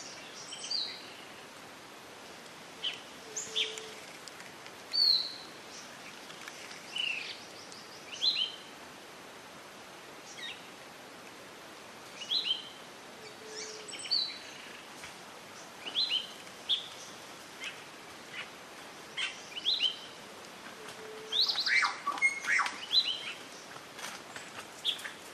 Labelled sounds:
Yellow-rumped Cacique (Cacicus cela)